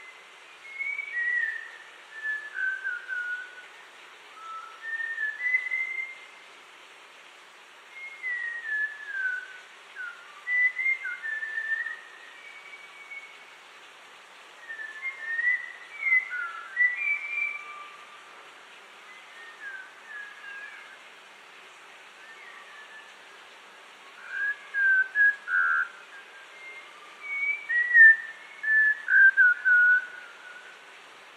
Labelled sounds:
Malabar Whistling Thrush (Myophonus horsfieldii)
- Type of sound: song